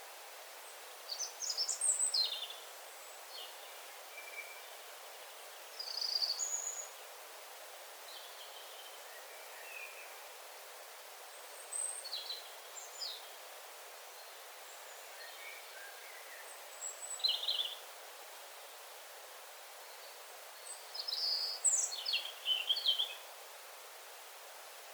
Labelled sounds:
European Robin (Erithacus rubecula)
- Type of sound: song